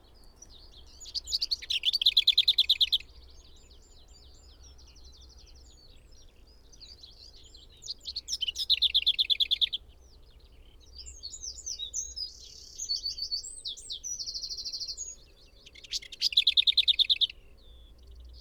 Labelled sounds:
Lesser Whitethroat (Curruca curruca)